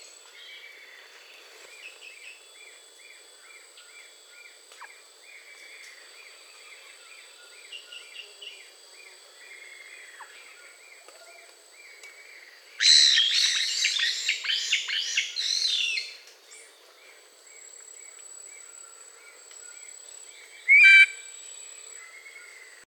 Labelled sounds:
White-bellied Parrot (Pionites leucogaster)
- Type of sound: call